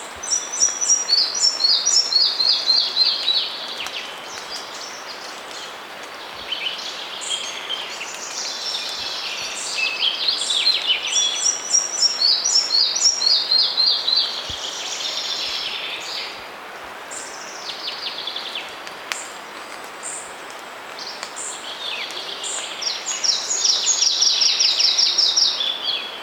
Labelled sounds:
Red-breasted Flycatcher (Ficedula parva)
- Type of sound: song